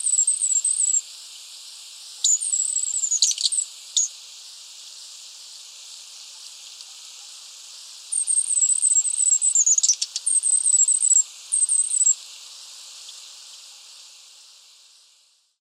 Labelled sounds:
Green-backed Firecrown (Sephanoides sephaniodes)
- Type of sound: song